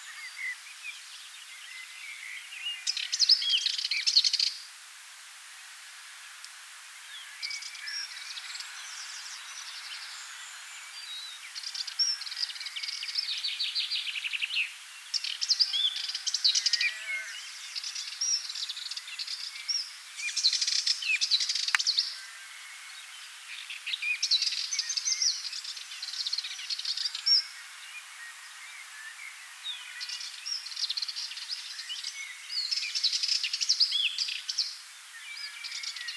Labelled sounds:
Sardinian Warbler (Curruca melanocephala)
- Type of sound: song